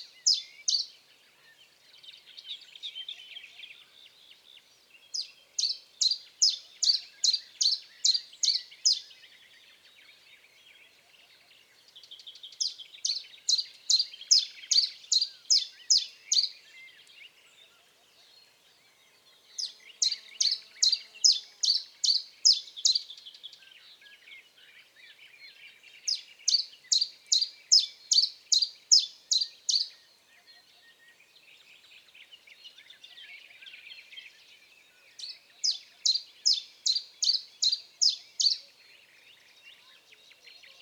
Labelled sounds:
Common Chiffchaff (Phylloscopus collybita)
- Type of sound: song